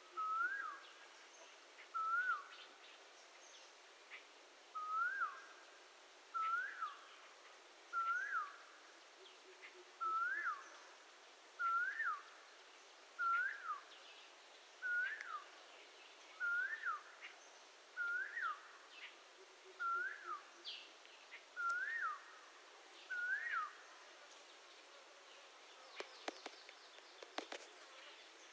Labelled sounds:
Asian Koel (Eudynamys scolopaceus)
- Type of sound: song